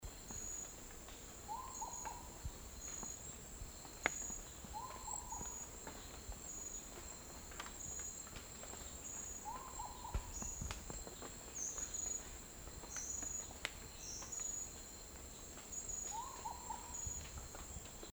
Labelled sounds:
Dusky Pigeon (Patagioenas goodsoni)
- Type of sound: song
- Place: 9.5km NW Pedro Vicente Maldonado, Pichincha, Ecuador
- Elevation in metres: 410
- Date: 1997-07-18 09:00
- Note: Natural songs from canopy about 35m up